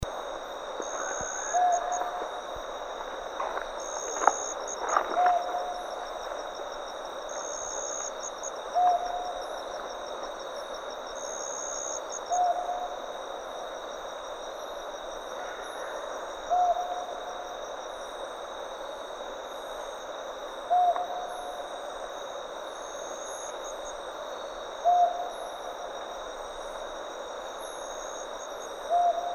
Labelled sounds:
Pemba Scops Owl (Otus pembaensis)
- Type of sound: song
- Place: Ngezi Forest, Pemba, Tanzania
- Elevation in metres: 30
- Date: 1999-09-14 20:15